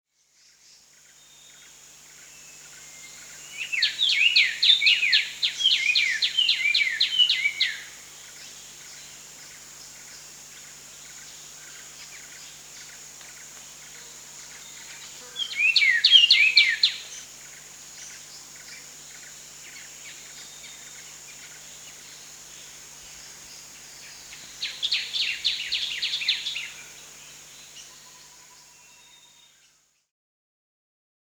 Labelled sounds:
Sooty-capped Babbler (Malacopteron affine)
- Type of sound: call
- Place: Danum Valley, Sabah, Borneo, Malaysia
- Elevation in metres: 240